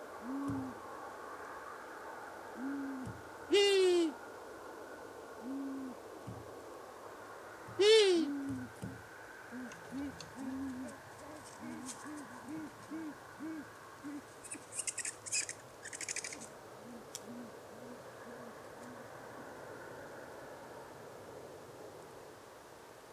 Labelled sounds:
Long-eared Owl (Asio otus)
- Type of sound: interaction calls